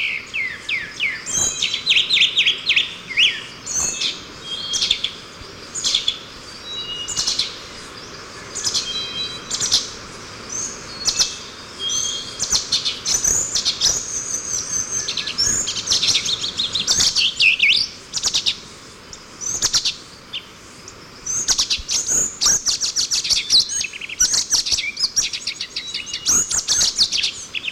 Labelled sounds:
Ochre-breasted Tanager (Chlorothraupis stolzmanni)
- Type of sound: dawn song